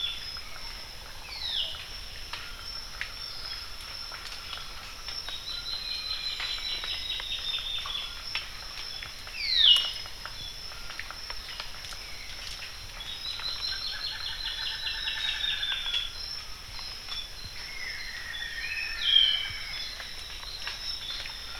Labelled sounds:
Band-tailed Manakin (Pipra fasciicauda)
- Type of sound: song, song at lek
- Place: Rio Cristalino Jungle Lodge, Mato Grosso, Brazil
- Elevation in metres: 200
- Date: 2005-07-22 07:00